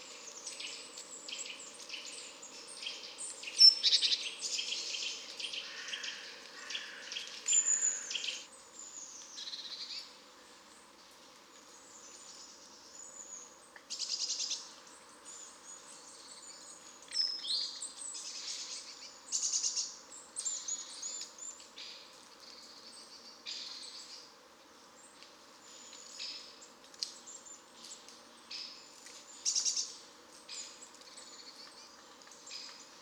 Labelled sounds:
Great Tit (Parus major)
- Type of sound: call